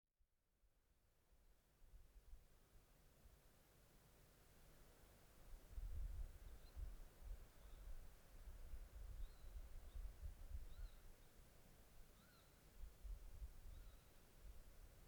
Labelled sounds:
Northern Lapwing (Vanellus vanellus)
- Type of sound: nocturnal flight call
- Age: adult
- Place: Rùm, Highland Council, Scotland, United Kingdom
- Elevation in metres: 10
- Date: 2022-03-29 22:42